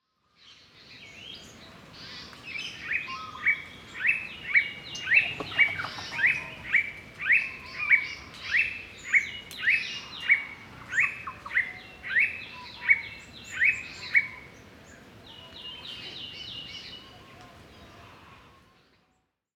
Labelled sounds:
Tawny-breasted Honeyeater (Xanthotis flaviventer)
- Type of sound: song
- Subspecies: filiger
- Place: Coen River, Oyala Thumotang National Park, Queensland, Australia
- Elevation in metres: 80
- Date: 2018-08-30 08:00